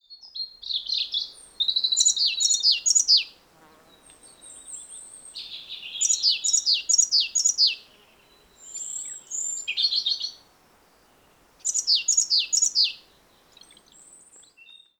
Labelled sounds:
African Blue Tit (Cyanistes teneriffae)
- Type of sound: song
- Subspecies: ultramarinus
- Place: Ain Draham, Jendouba, Tunisia
- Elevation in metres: 650
- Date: 2015-05-13 17:00